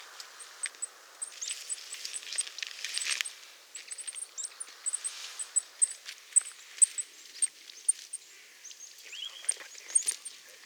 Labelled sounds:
Goldcrest (Regulus regulus)
- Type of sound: call, flight call
- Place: Arrondissement d'Arles (near Saint-Martin-de-Crau), Bouches-du-Rhone, Provence-Alpes-Côte d'Azur, France
- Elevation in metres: 20
- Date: 2022-11-13 09:00